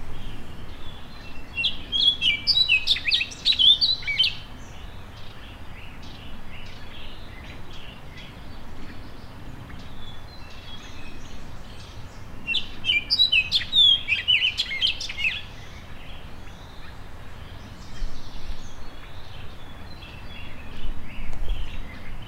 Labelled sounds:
Orchard Oriole (Icterus spurius)
- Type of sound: song